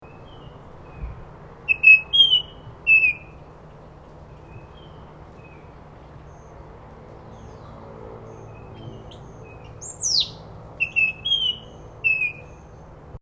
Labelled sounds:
Fawn-breasted Wren (Cantorchilus guarayanus)
- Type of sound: song
- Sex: male
- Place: Santa Cruz de la Sierra, Provincia de Andrés Ibáñez, Santa Cruz, Bolivia
- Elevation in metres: 460
- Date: 2015-11-23 07:30
- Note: native forest, Ecological Park of Yvaga Guazu, antiphonal song in response to another bird; hoping on branches, about 4 m high; videotaped event